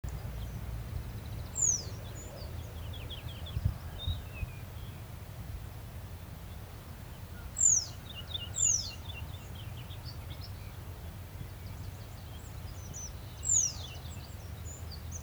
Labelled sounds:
Western Yellow Wagtail (Motacilla flava)
- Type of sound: call
- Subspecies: iberiae
- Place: Santa Marta da Montanha, Vila Pouca de Aguiar, Vila Real, Portugal
- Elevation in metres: 850
- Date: 2018-04-26 08:00